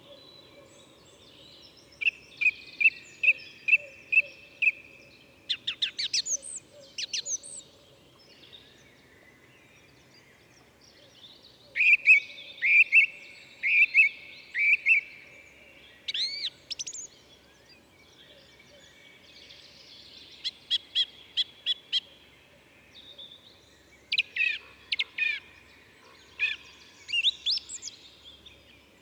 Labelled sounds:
Song Thrush (Turdus philomelos)
- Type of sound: song
- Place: Kurmenes pagasts, Latvia
- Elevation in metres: 40
- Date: 2006-04-15 20:30